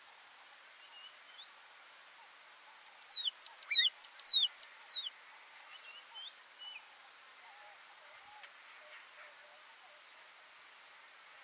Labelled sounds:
Golden-breasted Bunting (Emberiza flaviventris)
- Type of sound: song